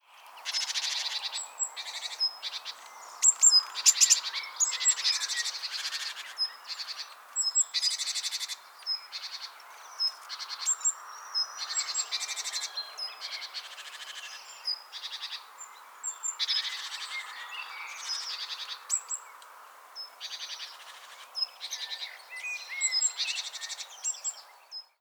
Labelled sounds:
Great Tit (Parus major)
- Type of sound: alarm call
- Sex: female, male
- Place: Vaour, Tarn, Occitanie, France
- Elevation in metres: 420
- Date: 2017-03-11 20:10